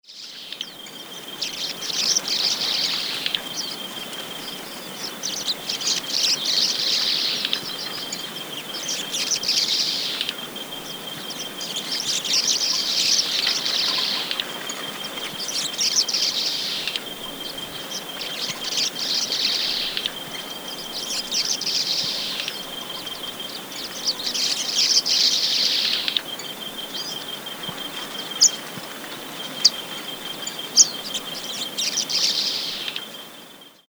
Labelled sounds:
Blue-and-white Swallow (Pygochelidon cyanoleuca)
- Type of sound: canto
- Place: PARNA da Canastra - Parte alta, Sao Roque de Minas-MG, Minas Gerais, Brazil
- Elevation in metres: 1400
- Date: 2017-07-21 08:20
- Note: habitat:Cerrado de altitude; recorder:Sony PCM-M10; microphone:Sennheiser ME-066; volume setting:7.; weather:Ensolarado